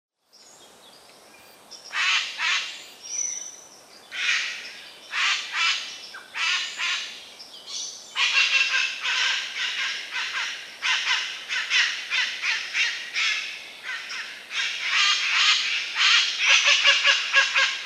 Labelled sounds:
Solomons Cockatoo (Cacatua ducorpsii)
- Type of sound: call
- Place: Kaitare'ei, Kunua District, Autonomous Region of Bougainville, Papua New Guinea
- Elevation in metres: 800
- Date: 2019-10-25 11:55